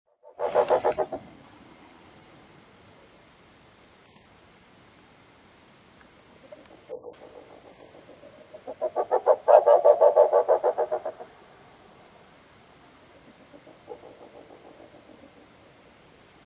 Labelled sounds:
Rusty-barred Owl (Strix hylophila)
- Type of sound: duet, song
- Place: Urupema, Santa Catarina, Brazil
- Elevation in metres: 1400
- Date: 2012-05-28 20:11